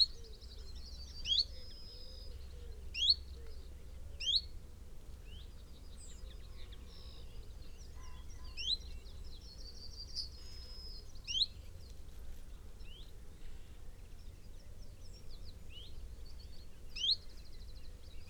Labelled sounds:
Common Chiffchaff (Phylloscopus collybita)